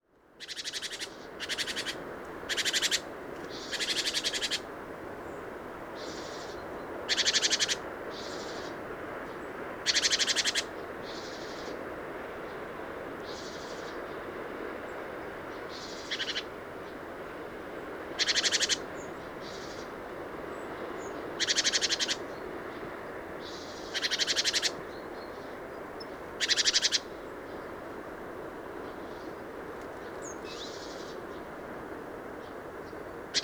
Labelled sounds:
Great Tit (Parus major)
- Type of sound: call
- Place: Landsort, Nynäshamn Municipality, Stockholms län, Sweden
- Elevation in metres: 10
- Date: 2023-03-19 12:00